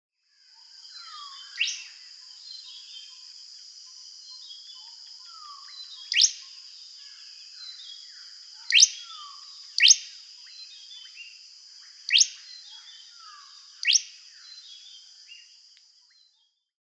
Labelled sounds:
Common Square-tailed Drongo (Dicrurus ludwigii)
- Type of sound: call
- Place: Mavunda forest north of Nyundu, North-western province, Zambia
- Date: 2019-09-24 08:00